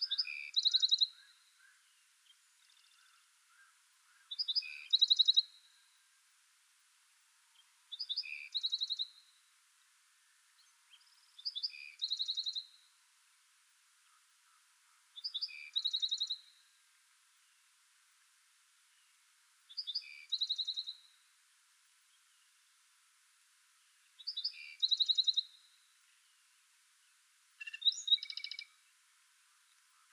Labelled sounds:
Black-throated Sparrow (Amphispiza bilineata)
- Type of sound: song